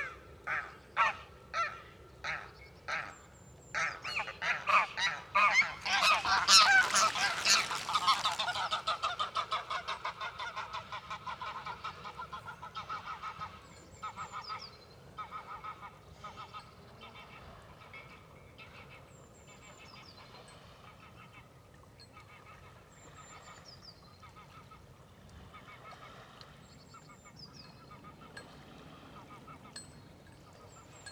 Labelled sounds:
Greylag Goose (Anser anser)